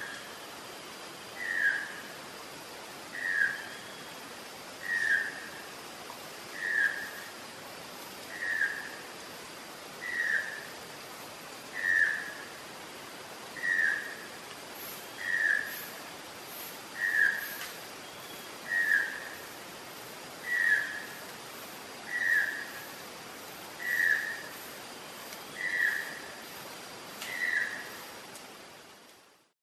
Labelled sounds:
Channel-billed Toucan (Ramphastos vitellinus)
- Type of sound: song